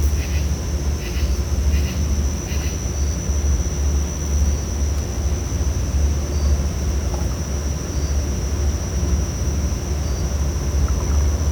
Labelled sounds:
Eunemobius carolinus
- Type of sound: calling song